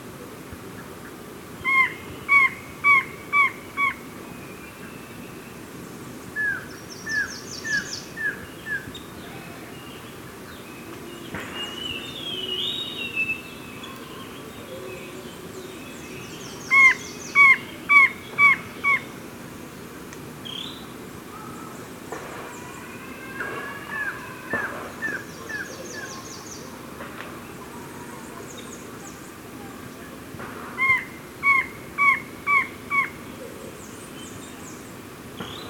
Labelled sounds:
Uniform Antshrike (Thamnophilus unicolor)
- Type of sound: duet